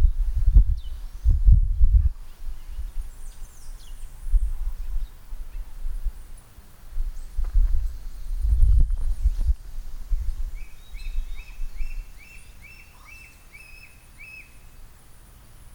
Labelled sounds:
Ornate Hawk-Eagle (Spizaetus ornatus)
- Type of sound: song